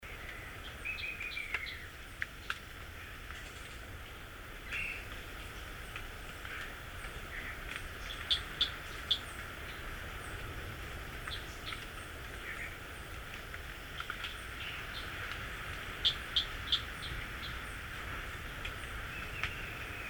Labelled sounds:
Rufous-margined Antwren (Herpsilochmus rufimarginatus)
- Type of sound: song
- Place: Praia do Felix, Ubatuba, Sao Paulo, Brazil
- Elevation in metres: 2
- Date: 2004-02-16 06:30